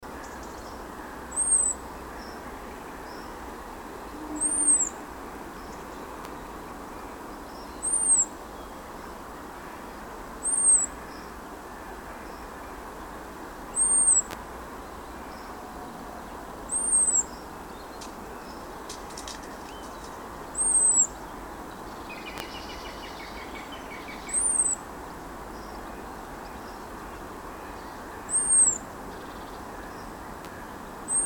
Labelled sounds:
European Robin (Erithacus rubecula)
- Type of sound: alarm call
- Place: Wanstead Flats, London, United Kingdom
- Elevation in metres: 5
- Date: 2011-10-02 7:00
- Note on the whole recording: Predator alarm calls, probably in response to the recordist